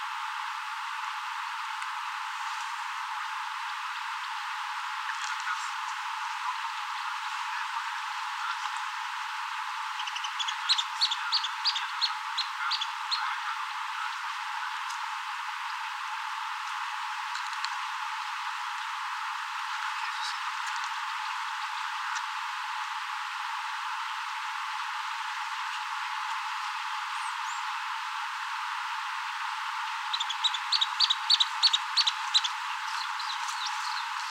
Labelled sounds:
White-throated Tyrannulet (Mecocerculus leucophrys)
- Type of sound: song